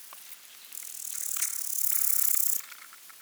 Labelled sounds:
Omocestus haemorrhoidalis
- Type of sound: calling song
- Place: Arrondissement de Prades (near Osséja), Pyrénées-Orientales, Occitanie, France
- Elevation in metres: 1400
- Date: 2023-07-20 10:00